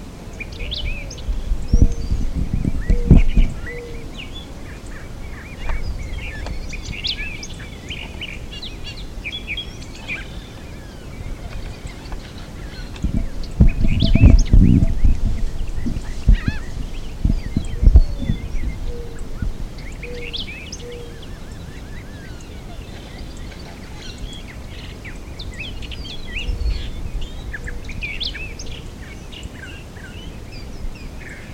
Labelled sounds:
White-eyed Vireo (Vireo griseus)
- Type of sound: song